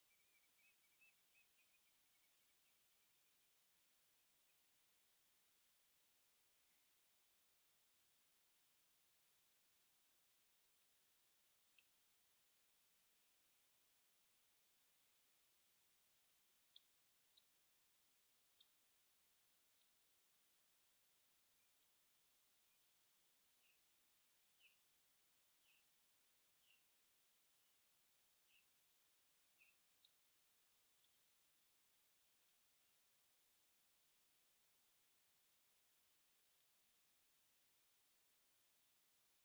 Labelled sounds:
Savannah Sparrow (Passerculus sandwichensis)
- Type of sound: call